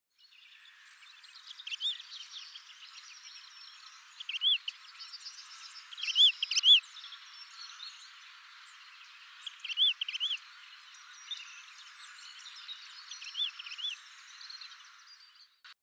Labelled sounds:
Woodlark (Lullula arborea)
- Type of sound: flight call
- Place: Barchem, Lochem, Gelderland, Netherlands
- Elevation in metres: 20
- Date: 2018-03-11 08:30